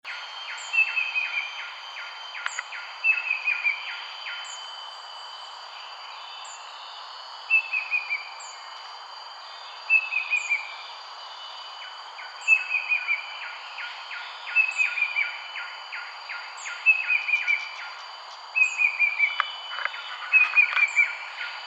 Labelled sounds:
Banded Bay Cuckoo (Cacomantis sonneratii)
- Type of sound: song
- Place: Bukit Timah Nature Reserve, Singapore
- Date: 2020-04-01 08:35